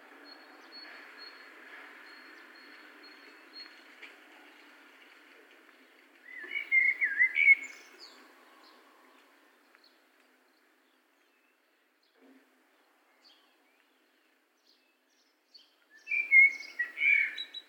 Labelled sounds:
Common Blackbird (Turdus merula)
- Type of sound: song